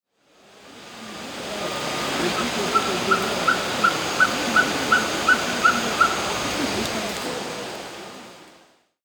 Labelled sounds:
Ferruginous Pygmy Owl (Glaucidium brasilianum)
- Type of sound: song
- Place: Tehuantepec, Tehuantepec, Oaxaca, Mexico
- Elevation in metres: 40
- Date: 2022-11-22 18:48
- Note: Natural vocalization, heard the bird singing right outside the dinner area. This was the only vocalization in about 5 minutes. I thinkit was a different individual than recorded in the AM. Dense leafy tree at the other end of the hotel